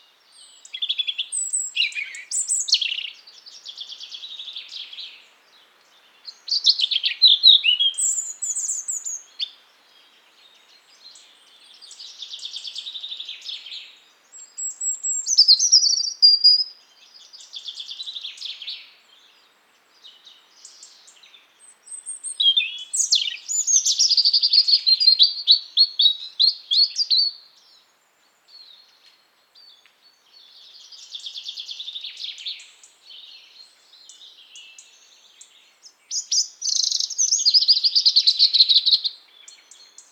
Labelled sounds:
European Robin (Erithacus rubecula)
- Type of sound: song